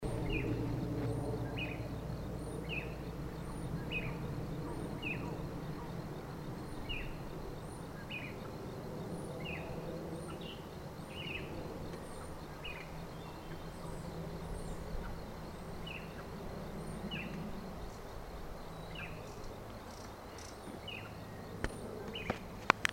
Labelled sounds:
Grey-breasted Wood Wren (Henicorhina leucophrys)
- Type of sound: song
- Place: Reserva Guajiquiro, La Paz, Honduras
- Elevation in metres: 2100
- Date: 2015-12-15 07:00